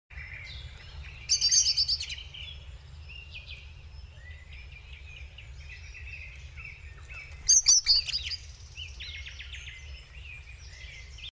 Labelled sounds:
Common Blackbird (Turdus merula)
- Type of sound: flight call
- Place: Peña de francia, Salamanca, Castilla y León, Spain
- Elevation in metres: 1500
- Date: 2017-05-03